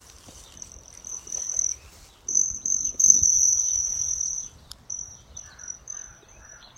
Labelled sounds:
Broad-tailed Hummingbird (Selasphorus platycercus)
- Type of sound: wing trill
- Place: Logan, Cache County, Utah, United States
- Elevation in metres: 1400
- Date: 2010-05-24 19:33